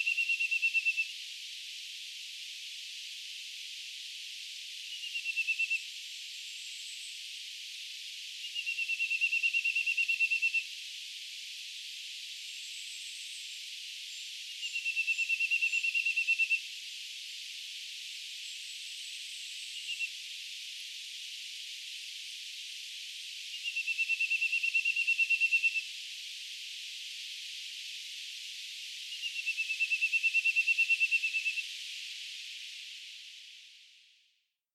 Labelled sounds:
Corsican Nuthatch (Sitta whiteheadi)
- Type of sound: song